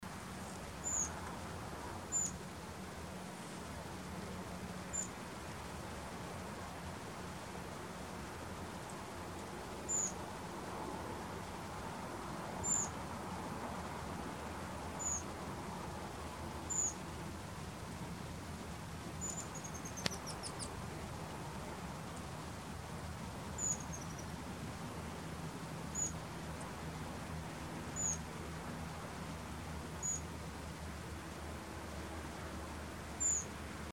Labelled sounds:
Blue-mantled Thornbill (Chalcostigma stanleyi)
- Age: juvenile
- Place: Parque Nacional Cajas, Azuay, Ecuador
- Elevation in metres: 3700
- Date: 2019-06-11 09:00
- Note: a fledgling near the nest emits sounds before being fed by the female